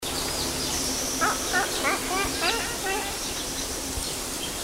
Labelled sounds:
Squacco Heron (Ardeola ralloides)
- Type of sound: alarm call
- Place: Hans Botel Cottage, Kakum, Ghana
- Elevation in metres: 100
- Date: 2010-03-03
- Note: Two birds chasing each other around the pond at Hans Botel Cottage